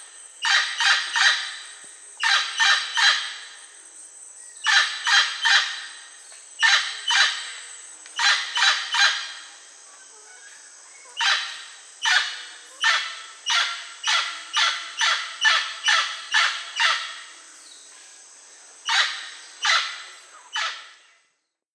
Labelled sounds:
Southern Mealy Amazon (Amazona farinosa)
- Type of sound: call